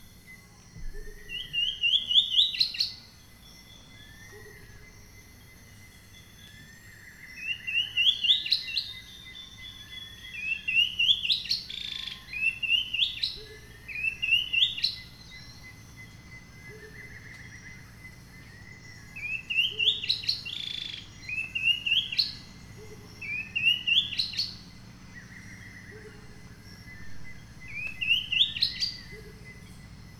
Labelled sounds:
Grey-throated Leaftosser (Sclerurus albigularis)
- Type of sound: song
- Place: CICRA, Madre de Dios, PE, Peru
- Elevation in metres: 350
- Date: 2006-08-21 05:50
- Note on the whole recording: track T1012. Habitat: Terra Firme. Sex of main vocalizer: ?. Number vocalizing: 1